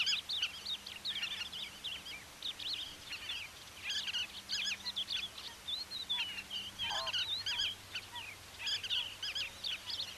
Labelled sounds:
Collared Pratincole (Glareola pratincola)